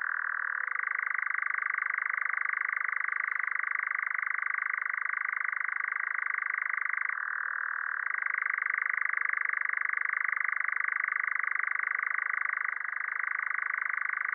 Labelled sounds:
European Nightjar (Caprimulgus europaeus)
- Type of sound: song